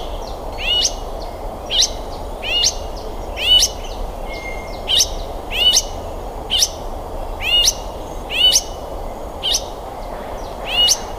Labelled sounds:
Olive Bulbul (Iole viridescens)
- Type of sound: call